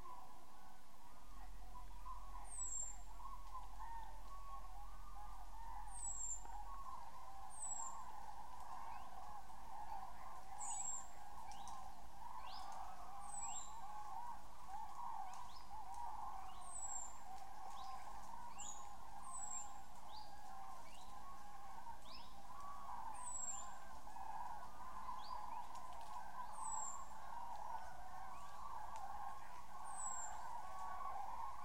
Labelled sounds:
Common Blackbird (Turdus merula)
- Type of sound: alarm call